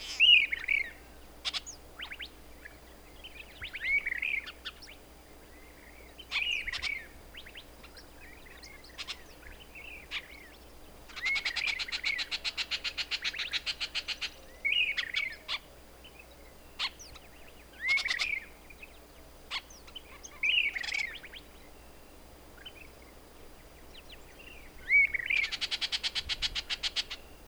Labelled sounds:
Bullock's Oriole (Icterus bullockii)